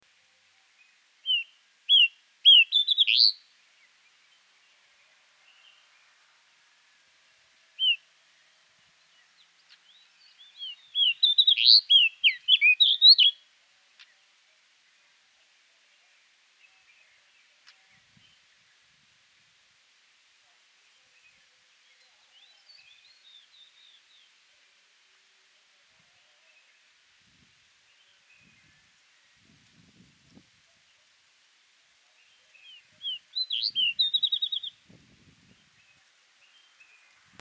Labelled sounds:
Pied Bush Chat (Saxicola caprata)
- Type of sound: song
- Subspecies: nilgiriensis
- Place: Lockhart Gap, nr Munnar, India
- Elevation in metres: 1700
- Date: 2016-02-04 06:19